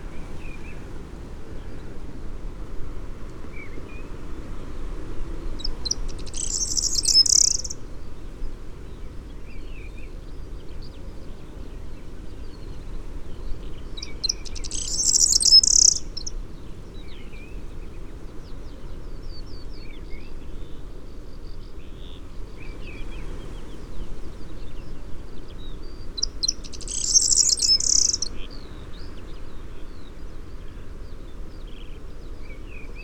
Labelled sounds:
Corn Bunting (Emberiza calandra)
- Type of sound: song